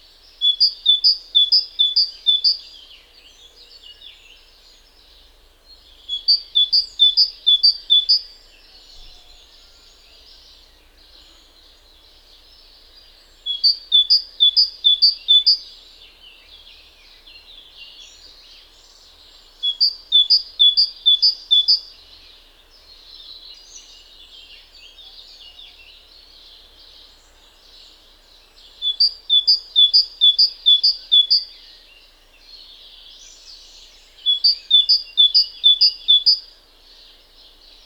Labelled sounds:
Great Tit (Parus major)
- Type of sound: song